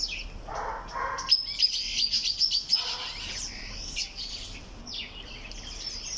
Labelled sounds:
Compact Weaver (Ploceus superciliosus)
- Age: adult
- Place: Gwarinpa Estate, Abuja, Federal Capital Territory, Nigeria
- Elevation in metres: 460
- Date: 2020-12-11 09:30